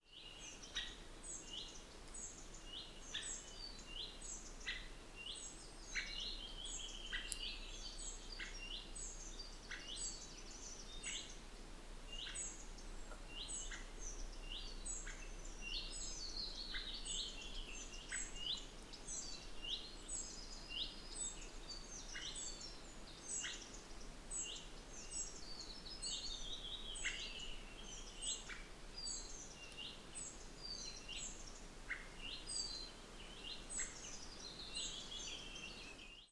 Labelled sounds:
Eurasian Three-toed Woodpecker (Picoides tridactylus)
- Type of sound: call
- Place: Lögda, Åsele Municipality, Västerbottens län, Sweden
- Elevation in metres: 260
- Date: 2019-07-11 04:00